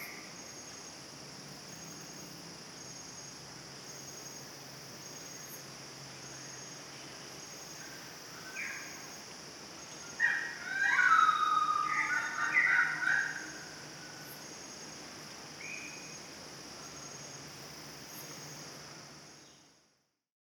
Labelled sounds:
Dusky Megapode (Megapodius freycinet)
- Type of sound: song